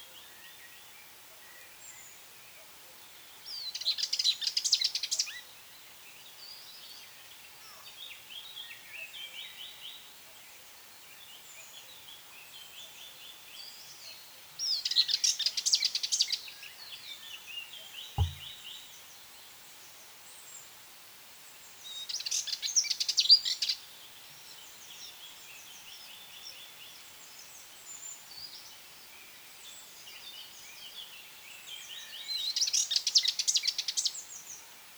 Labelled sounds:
Subalpine Warbler (Sylvia cantillans)
- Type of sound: song